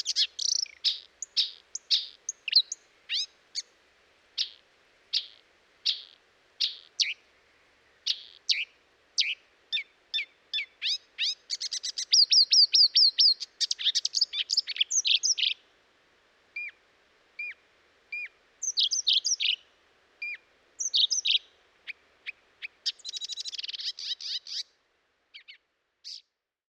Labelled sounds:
Marsh Warbler (Acrocephalus palustris)
- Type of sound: song